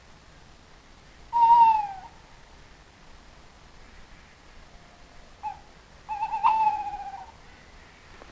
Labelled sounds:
Tawny Owl (Strix aluco)
- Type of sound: song
- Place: Ringsted, Ringsted Municipality, Region Zealand, Denmark
- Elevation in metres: 30
- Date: 2020-09-21 19:59
- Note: Garden tree